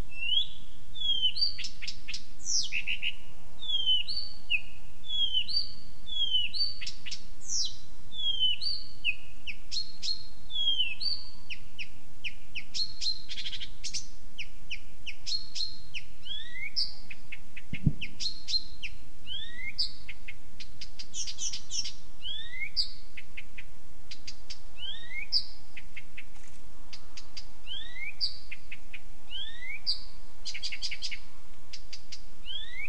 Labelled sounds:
Blyth's Reed Warbler (Acrocephalus dumetorum)
- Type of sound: song